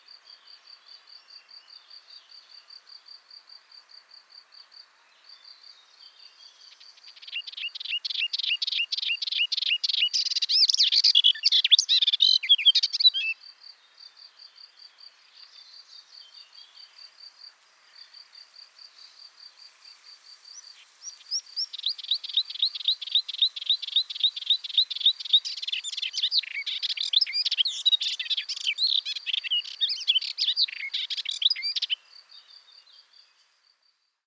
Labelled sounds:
Melodious Warbler (Hippolais polyglotta)
- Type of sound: song